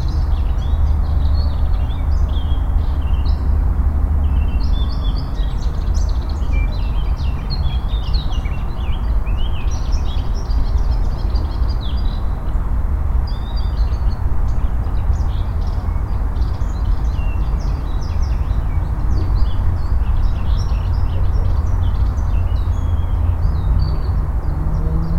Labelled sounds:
Eurasian Blackcap (Sylvia atricapilla)
- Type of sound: subsong